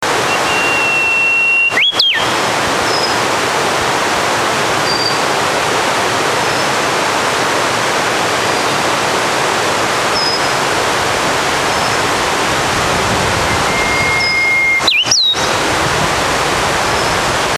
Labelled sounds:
Brown-flanked Bush Warbler (Horornis fortipes)
- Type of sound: song
- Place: Wuyishan, Jiangxi, China
- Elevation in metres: 1200
- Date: 2010-04-05